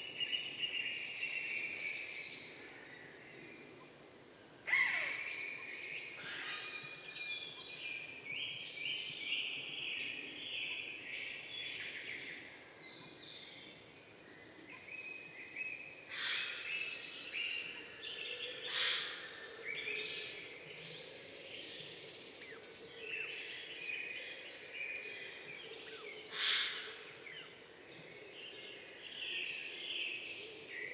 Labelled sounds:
Eurasian Jay (Garrulus glandarius)